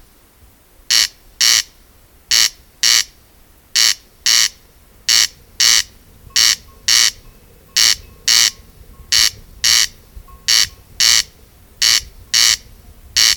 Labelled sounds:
Corn Crake (Crex crex)
- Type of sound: song